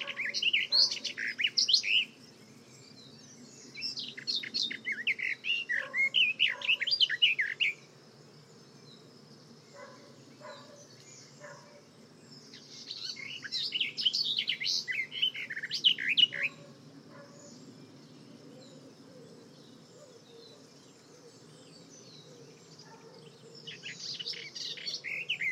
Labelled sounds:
Garden Warbler (Sylvia borin)
- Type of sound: song